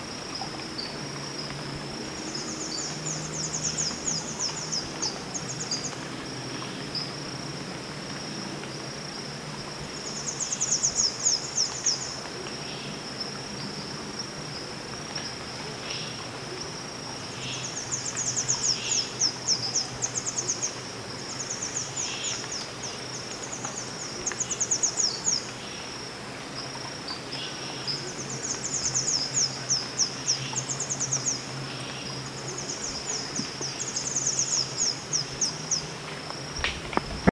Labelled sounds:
Guira Tanager (Hemithraupis guira)
- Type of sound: song